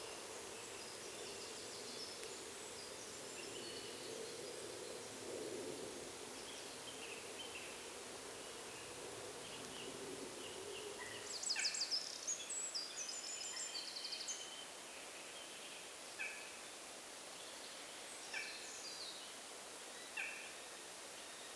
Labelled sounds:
Northern Goshawk (Accipiter gentilis)
- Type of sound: song